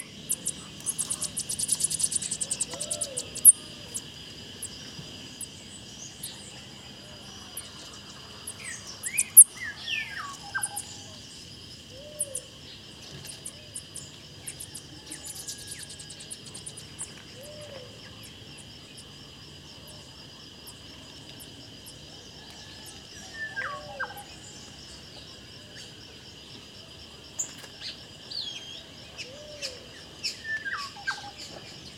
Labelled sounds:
Yellow-tufted Dacnis (Dacnis egregia)
- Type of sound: begging call, call, song
- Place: Ibague, Tolima, Colombia
- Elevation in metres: 1200
- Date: 2020-10-01 06:56